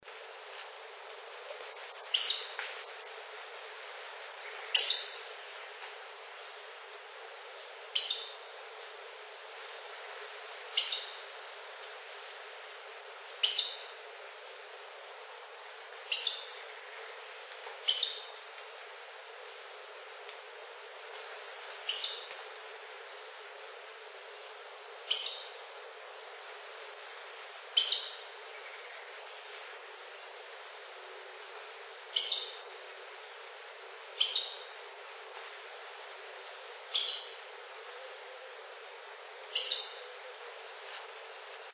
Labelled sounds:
Black-necked Aracari (Pteroglossus aracari)
- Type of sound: call
- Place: Serra do Bode, Estação Ecológica de Murici, Flexeiras, State of Alagoas, Brazil
- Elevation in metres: 440
- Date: 2010-09-06 07:30